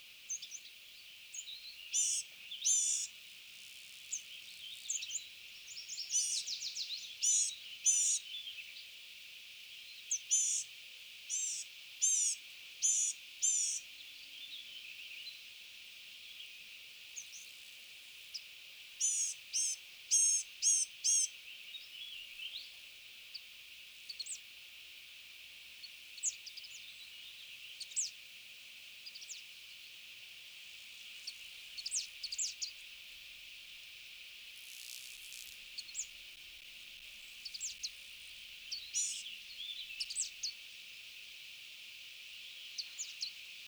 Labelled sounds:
Blue-grey Gnatcatcher (Polioptila caerulea)
- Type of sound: song